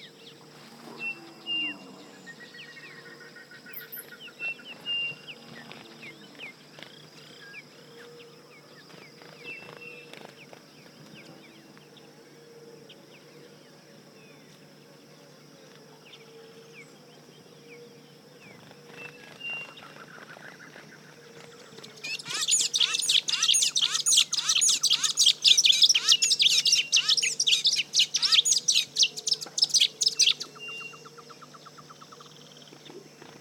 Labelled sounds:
Long-tailed Reed Finch (Donacospiza albifrons)